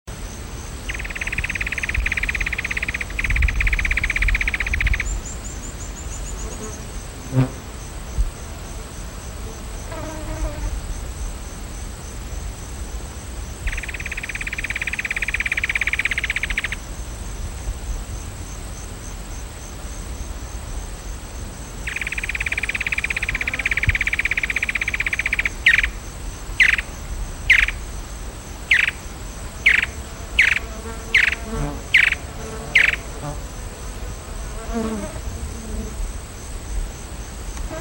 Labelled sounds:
Rusty-backed Antwren (Formicivora rufa)
- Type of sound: song
- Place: Heath River Wildlife Center, Rio Heath, La Paz, Bolivia
- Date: 2005-04-25 8:55